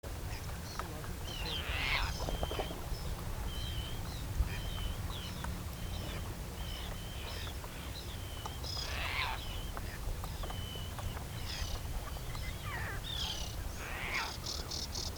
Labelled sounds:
Caspian Tern (Hydroprogne caspia)
- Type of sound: song
- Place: Tonya Avangardnaya, Kamyzyaksky District, Astrakhan Oblast, Russian Federation
- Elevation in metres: -30
- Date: 2023-09-08 21:00